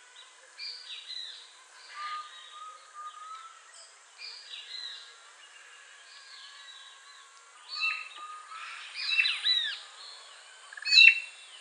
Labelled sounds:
Hauxwell's Thrush (Turdus hauxwelli)
- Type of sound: song